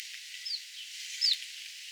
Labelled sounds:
Iberian Chiffchaff (Phylloscopus ibericus)
- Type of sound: call
- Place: Le Grau du Roi, France
- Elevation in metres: 0
- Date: 2018-03-31 07:00